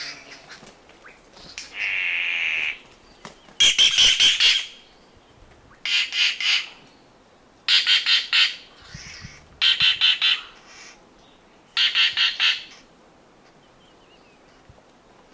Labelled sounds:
Inca Jay (Cyanocorax yncas)